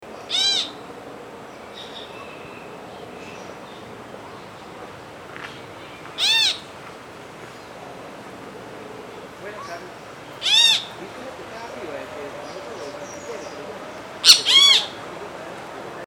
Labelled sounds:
Great Kiskadee (Pitangus sulphuratus)
- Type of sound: call
- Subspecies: guatimalensis
- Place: La Selva biological station, Heredia, Costa Rica
- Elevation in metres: 60
- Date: 2019-02-01